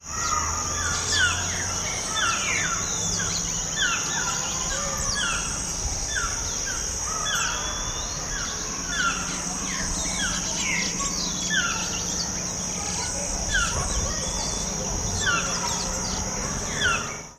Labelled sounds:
Yellow-throated Toucan (Ramphastos ambiguus)
- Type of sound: song
- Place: Altamira Edo Barinas, Venezuela
- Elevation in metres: 750
- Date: 2010-02-01 00:00